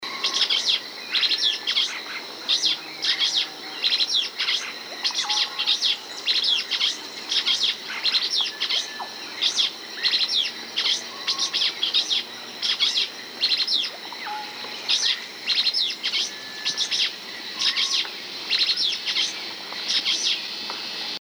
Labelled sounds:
Silver-beaked Tanager (Ramphocelus carbo)
- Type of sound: dawn song
- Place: Reserva Extrativista Alto Juruá. Lago Acuriá, Brazil
- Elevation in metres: 220
- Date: 1999-09-24 05:32
- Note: Open pasture and forest edge behind settlement